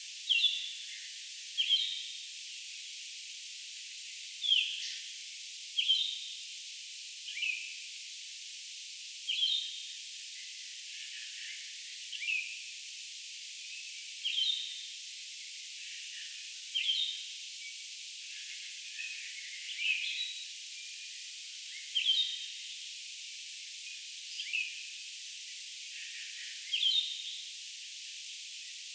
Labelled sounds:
Slender-billed Starling (Onychognathus tenuirostris)
- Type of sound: call
- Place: Suni camp, Chita Forest, southern Udzungwa Scarp, Tanzania
- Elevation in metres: 1502
- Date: 2019-07-22 07:22